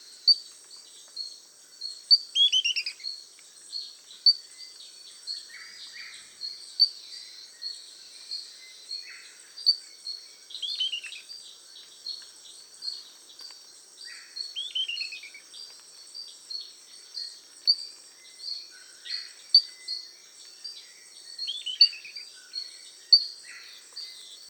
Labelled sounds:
Scaled Antbird (Drymophila squamata)
- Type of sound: st3 descending trill